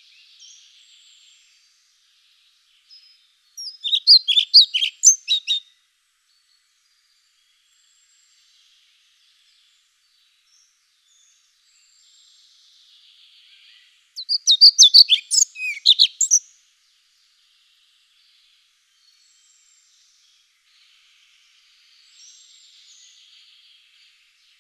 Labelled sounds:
European Pied Flycatcher (Ficedula hypoleuca)
- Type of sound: song